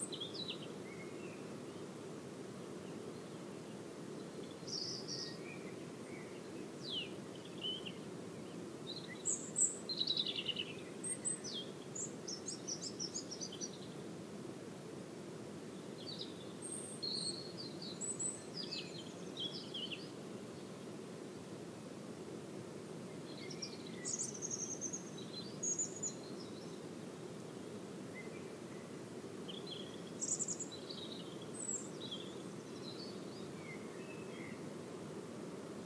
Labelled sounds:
European Robin (Erithacus rubecula)